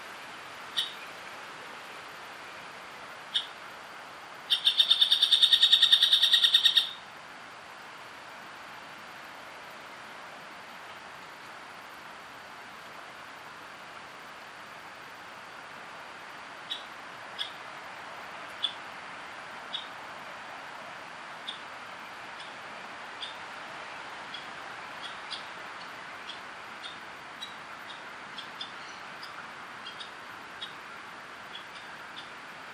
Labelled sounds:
Little Woodpecker (Veniliornis passerinus)
- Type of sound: call, song
- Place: Goiânia, Goiás, Fazenda Lageado, Brazil
- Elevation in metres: 900
- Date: 2022-09-07 8:06